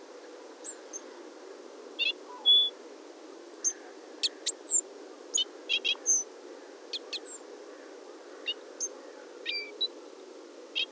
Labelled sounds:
Corsican Finch (Carduelis corsicana)
- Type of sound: call, flight call
- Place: Calvi, Haute-Corse, Corse, France
- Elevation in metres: 50
- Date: 2021-02-25 11:00